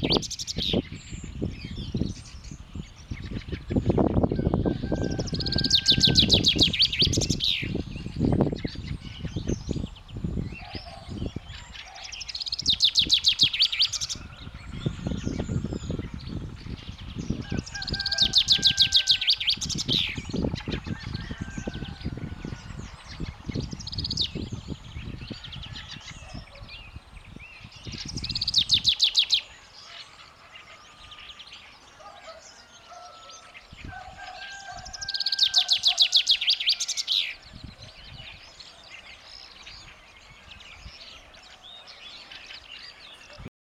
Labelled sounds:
Common Chaffinch (Fringilla coelebs)
- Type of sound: song